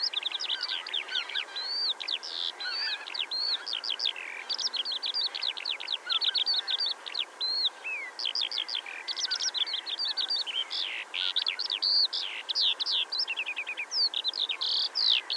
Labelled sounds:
Eurasian Skylark (Alauda arvensis)
- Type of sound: song